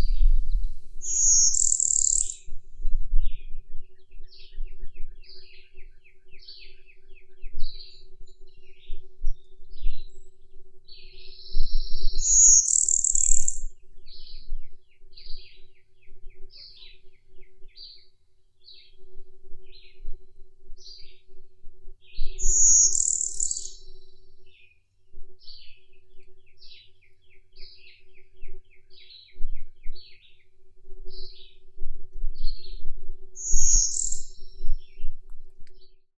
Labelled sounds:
Blue-winged Warbler (Vermivora cyanoptera)
- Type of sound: song